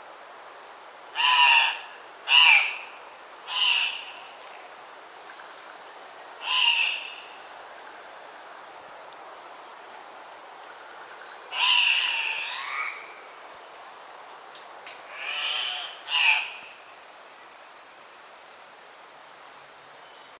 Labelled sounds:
Andean Cock-of-the-rock (Rupicola peruvianus)
- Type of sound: call